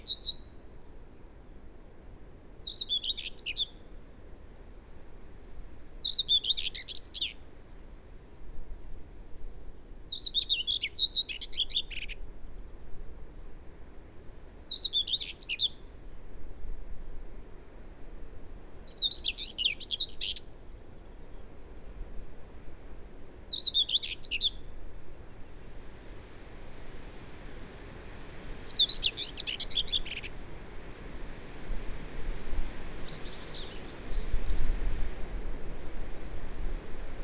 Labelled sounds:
Common Whitethroat (Curruca communis)
- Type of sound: song
- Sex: male
- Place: Ryedale District (near Helperthorpe), North Yorkshire, England, United Kingdom
- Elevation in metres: 80
- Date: 2015-06-02 06:12
- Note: Whitethroat song ... not filtered ... parabolic ... windy